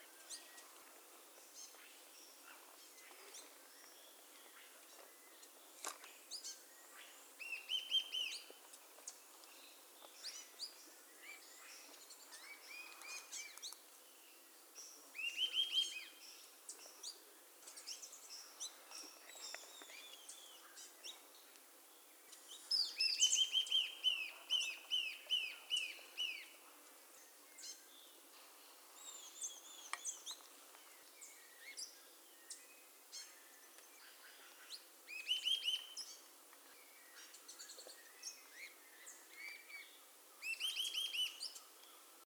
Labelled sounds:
Sibilant Sirystes (Sirystes sibilator)
- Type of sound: song